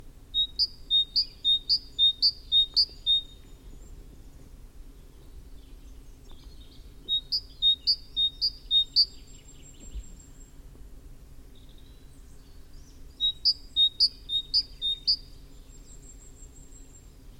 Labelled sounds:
Great Tit (Parus major)
- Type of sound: song
- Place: Arrondissement du Blanc (near Mézières-en-Brenne), Indre, Centre-Val de Loire, France
- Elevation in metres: 100
- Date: 2021-03-03